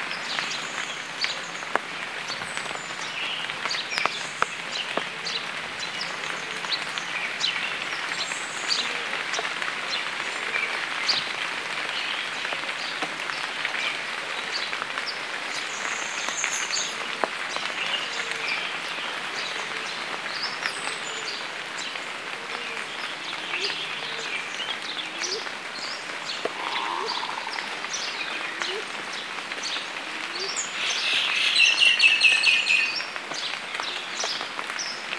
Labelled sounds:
Common Myna (Acridotheres tristis)